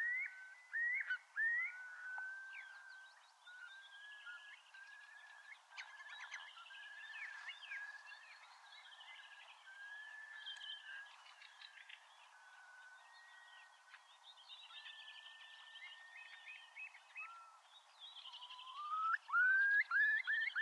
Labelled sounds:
Eurasian Curlew (Numenius arquata)